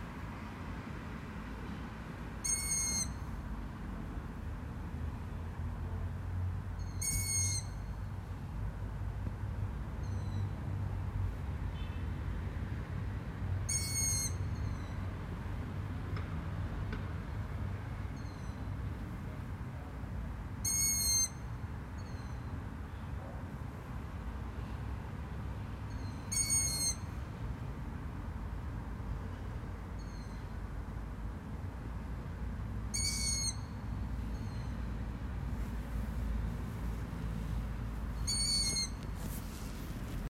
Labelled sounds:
Long-eared Owl (Asio otus)
- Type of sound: begging call